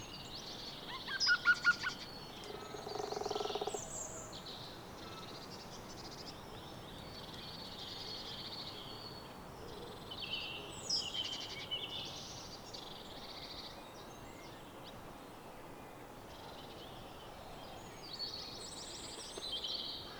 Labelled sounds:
European Green Woodpecker (Picus viridis)
- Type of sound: call, drumming, song
- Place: Bushey Norwood, Bath, Bath and North East Somerset, England, United Kingdom
- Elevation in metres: 170
- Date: 2020-04-19 07:25